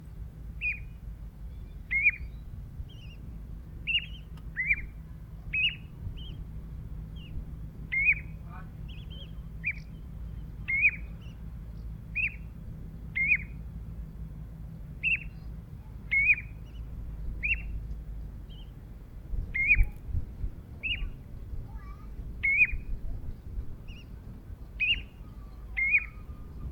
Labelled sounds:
Common Ringed Plover (Charadrius hiaticula)
- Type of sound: alarm call
- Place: Wadden Sea National Park (near Rømø), Tønder Municipality, Region of Southern Denmark, Denmark
- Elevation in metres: 0
- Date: 2021-07-12 11:00